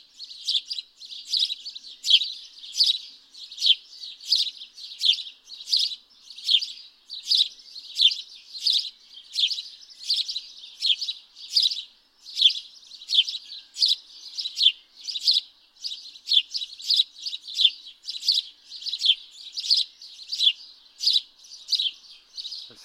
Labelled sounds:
House Sparrow (Passer domesticus)
- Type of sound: song